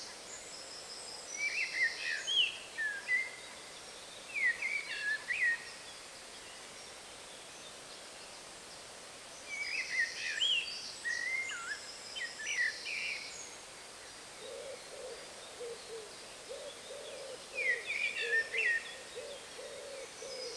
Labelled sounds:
Common Blackbird (Turdus merula)
- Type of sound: song